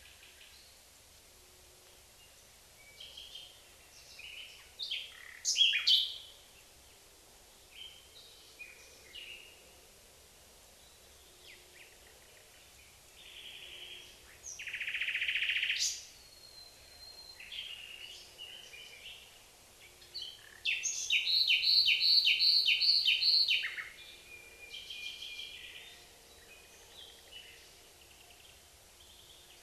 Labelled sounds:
Common Nightingale (Luscinia megarhynchos)
- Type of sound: song